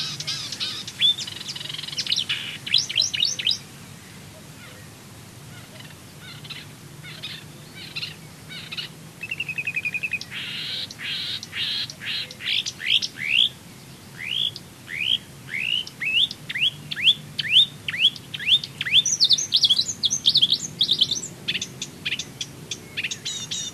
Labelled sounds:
Marsh Warbler (Acrocephalus palustris)
- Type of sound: song